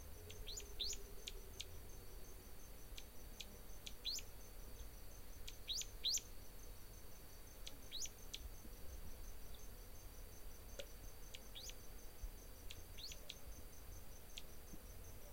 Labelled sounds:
Tawny-flanked Prinia (Prinia subflava)
- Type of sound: song
- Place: Chembe Bird Sanctuary, near Kalulushi, Copperbelt, Zambia
- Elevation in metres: 1200
- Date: 2013-11-01 13:00